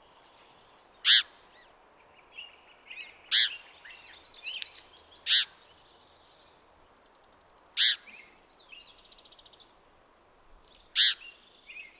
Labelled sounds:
White-throated Flycatcher (Empidonax albigularis)